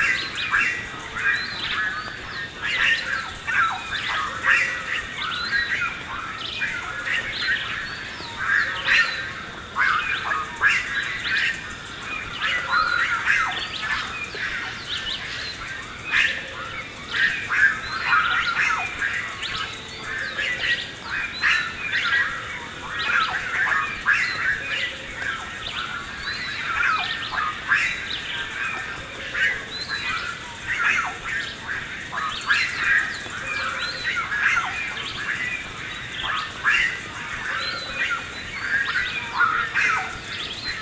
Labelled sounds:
Red-rumped Cacique (Cacicus haemorrhous)